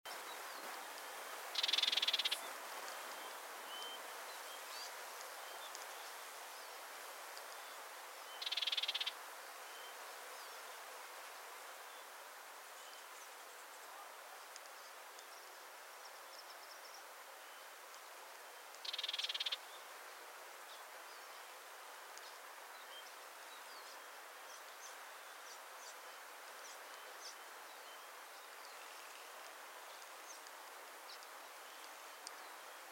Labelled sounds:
Arabian Warbler (Curruca leucomelaena)
- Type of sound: call
- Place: Jazan, Saudi Arabia
- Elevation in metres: 70
- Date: 2014-01-21 12:30